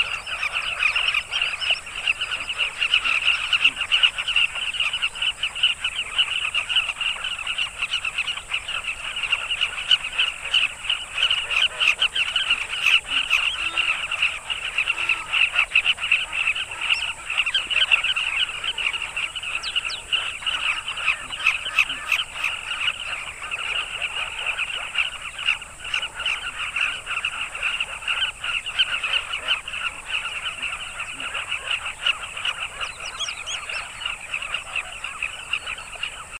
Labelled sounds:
Southern Carmine Bee-eater (Merops nubicoides)
- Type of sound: call